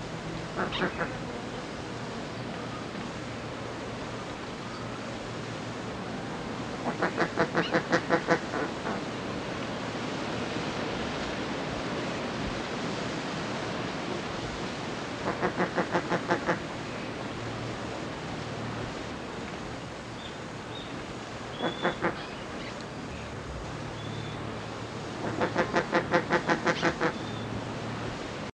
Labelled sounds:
Roseate Spoonbill (Platalea ajaja)
- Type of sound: call